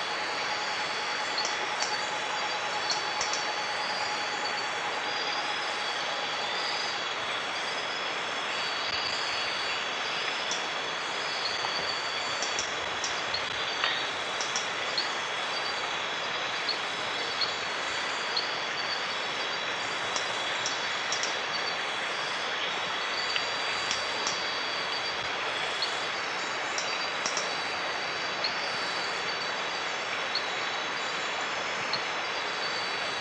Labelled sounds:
Black-capped Screech Owl (Megascops atricapilla)
- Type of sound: song